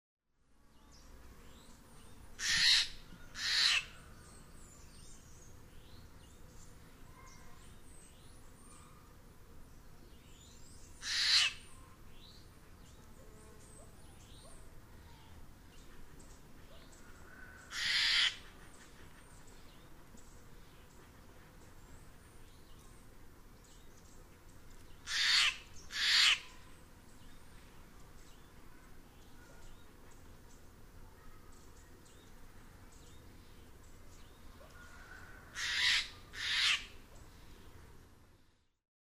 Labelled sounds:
Steller's Jay (Cyanocitta stelleri)
- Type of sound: call
- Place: Unión Reforma, San Marcos, Guatemala
- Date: 2024-02-15 07:00